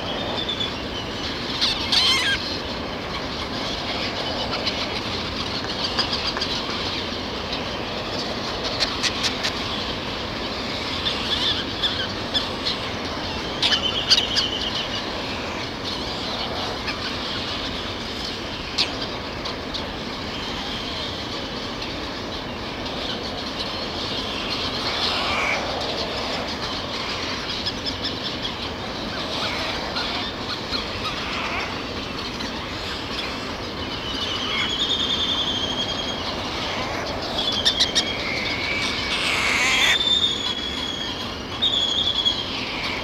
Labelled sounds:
Bonin Petrel (Pterodroma hypoleuca)